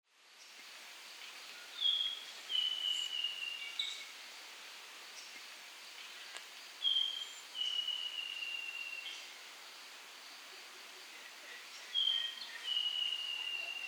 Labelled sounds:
Blue-breasted Kingfisher (Halcyon malimbica)
- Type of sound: song
- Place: Kirimia, Semuliki National Park, Bundibugyo, Western Region, Uganda
- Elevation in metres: 700
- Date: 2015-03-07 13:05
- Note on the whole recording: Habitat: primary evergreen forest, stream, lake